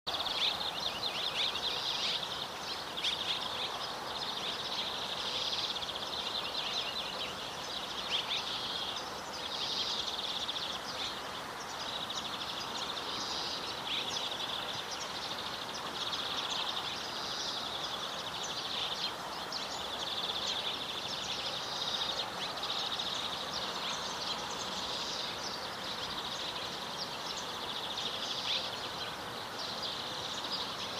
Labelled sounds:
Red-rumped Swallow (Cecropis daurica)
- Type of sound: flight call
- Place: parque del alamillo, sevilla, andalucía, Spain
- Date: 2015-06-28